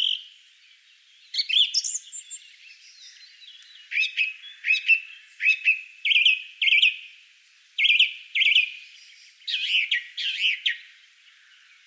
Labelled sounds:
Song Thrush (Turdus philomelos)
- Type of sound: song